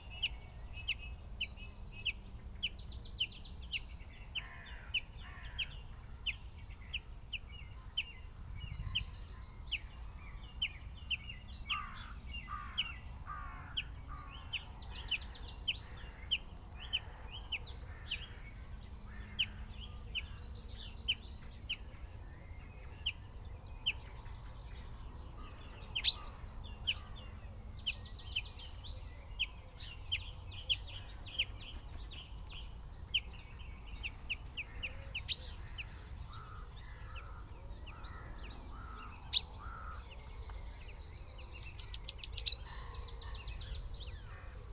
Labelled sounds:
Common Chaffinch (Fringilla coelebs)
- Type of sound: call